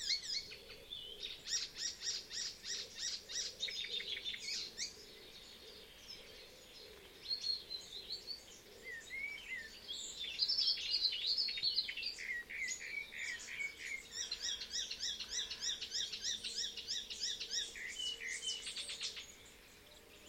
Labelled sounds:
Icterine Warbler (Hippolais icterina)
- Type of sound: song